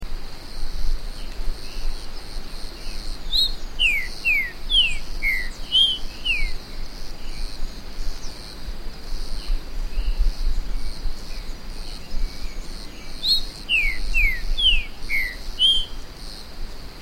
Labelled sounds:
Green-winged Saltator (Saltator similis)
- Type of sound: song
- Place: Rio da Prata, Antônio Prado, Rio Grande do Sul, Brazil
- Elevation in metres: 290
- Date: 2008-12-01